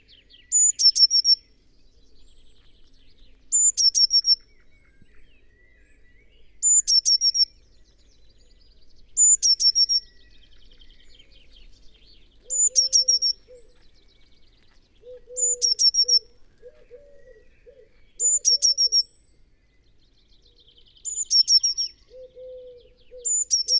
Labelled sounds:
Eurasian Blue Tit (Cyanistes caeruleus)